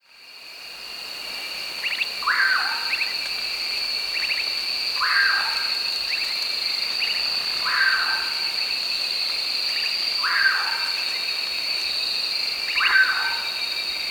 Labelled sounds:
Upland Sandpiper (Bartramia longicauda)
- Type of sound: nocturnal flight call
- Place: Reserva Guaraní, Misiones, Argentina
- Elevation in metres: 460
- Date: 2018-10-14 00:30
- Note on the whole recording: Biosfera Yaboti. Selva Atlántica Interior. En vuelo nocturno sobre la selva, con Nyctidromus albicollis de fondo y un individuo de Phyllomedusa tetraploidea